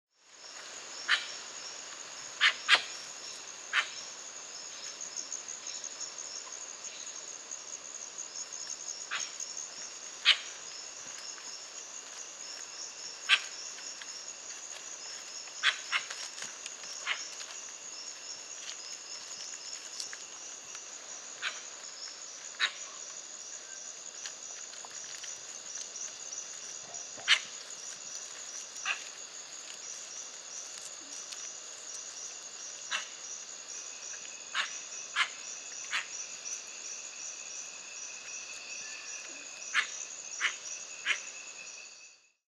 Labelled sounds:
Grey-winged Trumpeter (Psophia crepitans)
- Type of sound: call
- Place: Brownsberg, Brokopondo, Suriname
- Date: 2014-03-19 10:00